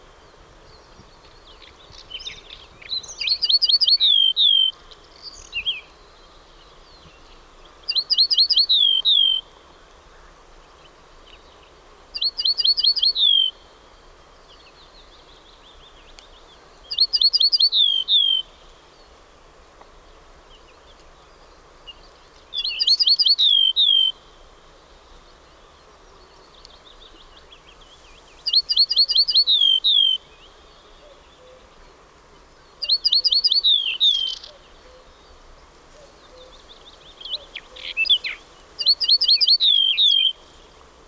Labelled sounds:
Ortolan Bunting (Emberiza hortulana)
- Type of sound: song
- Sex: male
- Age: adult
- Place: Sundsvall, Västernorrlands län, Sweden
- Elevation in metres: 320
- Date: 2020-05-31 12:00